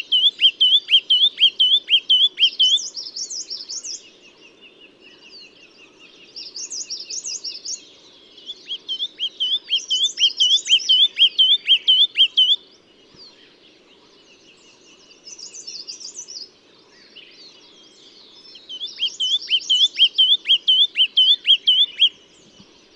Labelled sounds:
Yellow-cheeked Tit (Machlolophus spilonotus)
- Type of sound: song